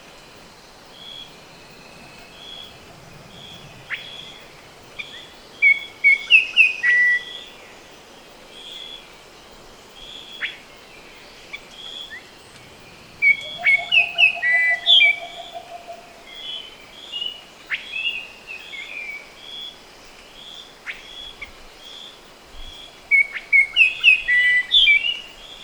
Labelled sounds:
Philippine Bulbul (Hypsipetes philippinus)
- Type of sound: song